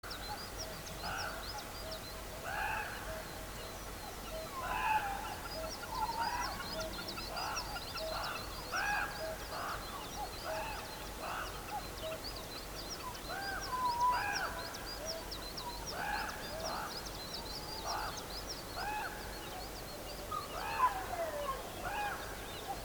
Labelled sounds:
Northern Raven (Corvus corax)
- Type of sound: begging call
- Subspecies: kamtschaticus
- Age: juvenile
- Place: Khonuu, Momskiy Natsional'nyy Ulus, Respublika Sakha (Yakutiya), Russian Federation
- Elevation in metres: 200
- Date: 2021-06-07 07:00